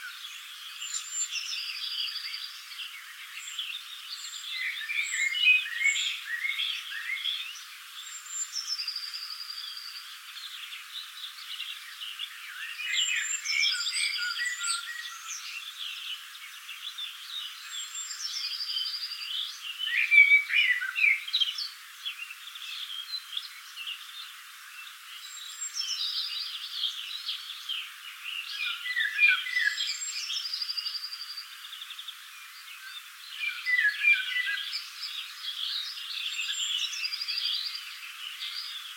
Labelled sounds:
Common Blackbird (Turdus merula)
- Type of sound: song